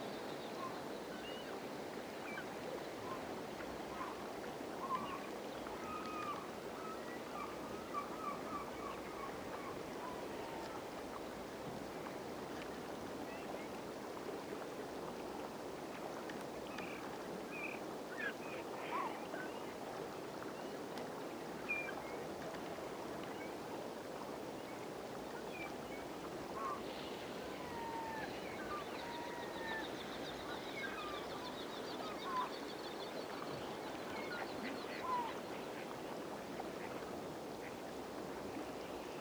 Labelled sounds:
Vega Gull (Larus vegae)
- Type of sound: nocturnal flight call